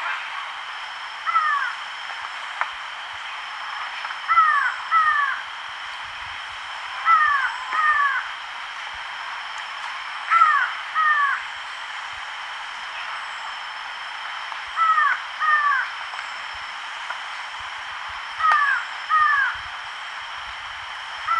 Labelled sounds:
Black-crowned Antshrike (Thamnophilus atrinucha)